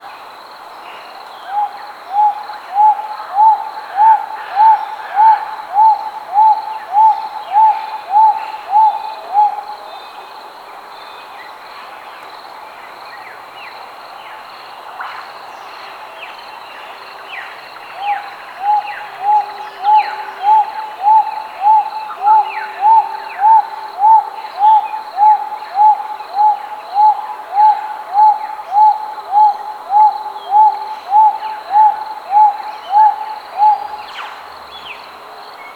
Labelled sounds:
Wonga Pigeon (Leucosarcia melanoleuca)
- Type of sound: call
- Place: Maleny, Sunshine Coast Regional, Queensland, Australia
- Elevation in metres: 260
- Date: 2017-01-05 05:30
- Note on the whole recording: Typical repetitive call